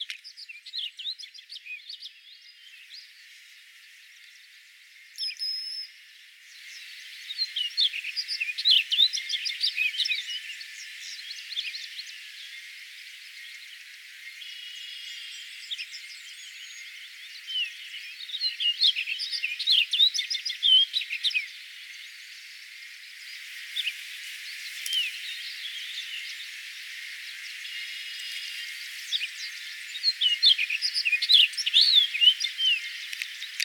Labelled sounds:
Orchard Oriole (Icterus spurius)
- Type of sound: song
- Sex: female
- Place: Ernest Oros Nature Preserve, Avenel, New Jersey, United States
- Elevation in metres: 0
- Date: 2019-05-08 07:00